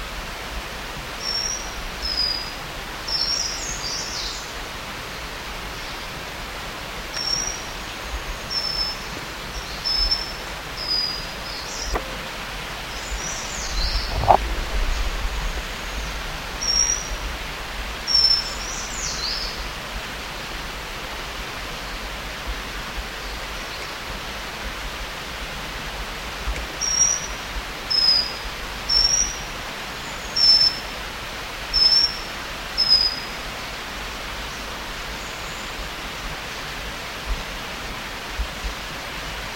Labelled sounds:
Pygmy Cupwing (Pnoepyga pusilla)
- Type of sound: song